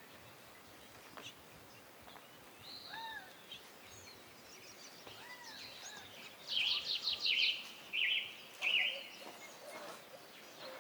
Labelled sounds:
Flame-colored Tanager (Piranga bidentata)
- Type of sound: song